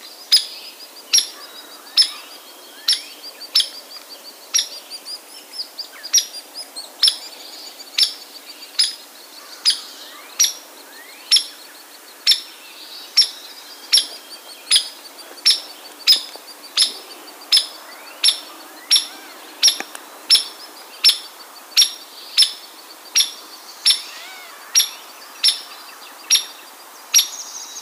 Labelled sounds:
Hairy Woodpecker (Leuconotopicus villosus)